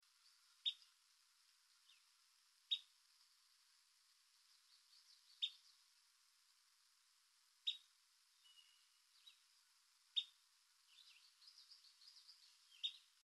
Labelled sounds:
Alder Flycatcher (Empidonax alnorum)
- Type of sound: call
- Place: United States Caroline New York Nocturnal Flight Call Recording Station, United States
- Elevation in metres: 420
- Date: 2013-07-31 07:30